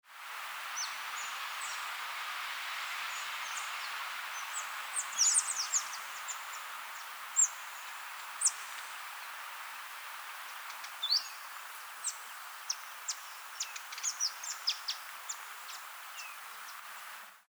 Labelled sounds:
Speckled Mousebird (Colius striatus)
- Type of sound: call, flight call
- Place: Mgahinga National Park, Kisoro, Uganda
- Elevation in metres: 2400
- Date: 2015-02-24 07:19